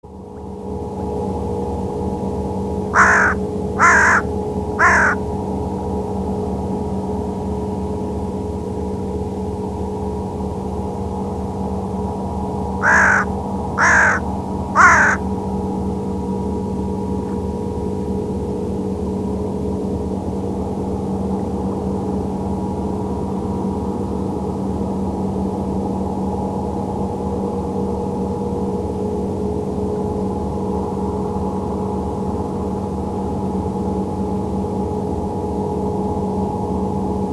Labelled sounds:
Hooded Crow (Corvus cornix)
- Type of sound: call
- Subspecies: cornix
- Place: Zvenigovsky District, Respublika Mariy El, Russian Federation
- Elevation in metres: 50
- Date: 2019-09-11 06:00